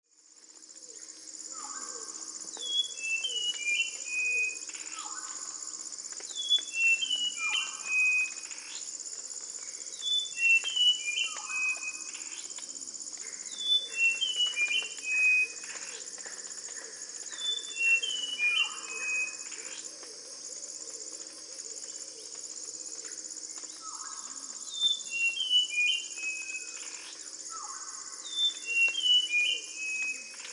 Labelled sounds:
Rusty Mouse-warbler (Origma murina)
- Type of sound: song
- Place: Waigeo, Raja Ampat Islands, West Papua, Indonesia
- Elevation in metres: 750
- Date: 2014-12-27 09:51
- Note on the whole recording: The same bird on XC214264. But after I finished that recording I began to imitate the bird. Then it began to sing this. Duett song? two birds were seen